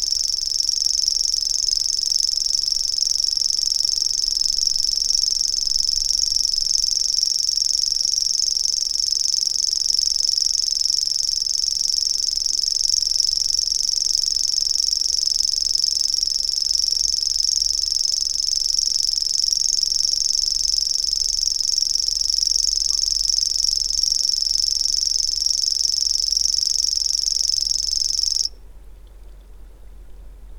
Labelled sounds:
Common Grasshopper Warbler (Locustella naevia)
- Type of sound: song